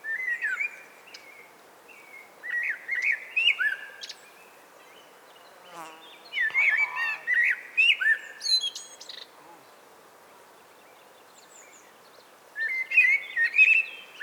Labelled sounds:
Common Blackbird (Turdus merula)
- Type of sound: song